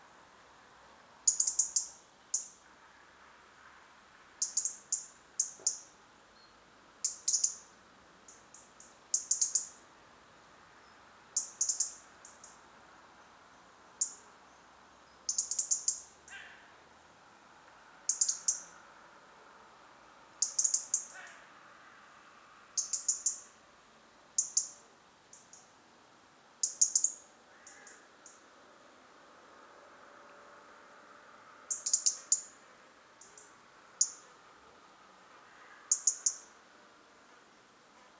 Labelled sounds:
European Robin (Erithacus rubecula)
- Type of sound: call